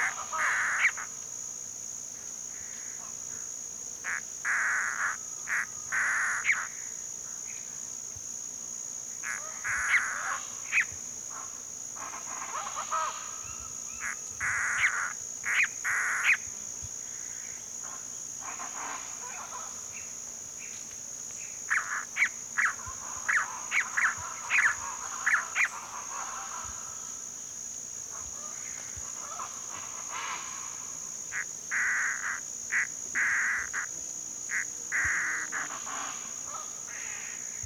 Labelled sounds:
Mato Grosso Antbird (Cercomacra melanaria)
- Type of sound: duet